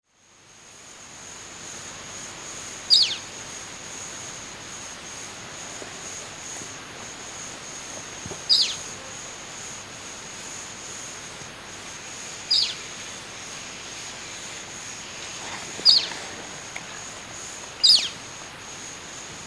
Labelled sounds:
Social Flycatcher (Myiozetetes similis)
- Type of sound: call
- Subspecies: grandis
- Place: El Oro: El Cubo, Arenillas Ecological Reserve, Ecuador
- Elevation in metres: 30
- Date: 2002-08-03 14:05